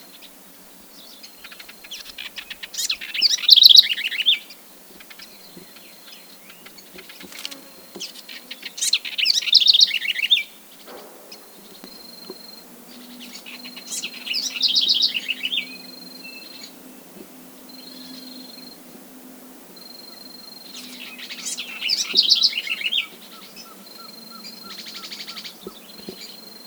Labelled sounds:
House Wren (Troglodytes aedon)
- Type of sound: song